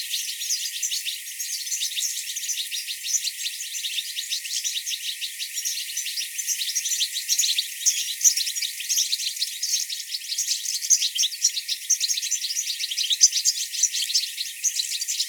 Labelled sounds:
European Goldfinch (Carduelis carduelis)
- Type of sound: call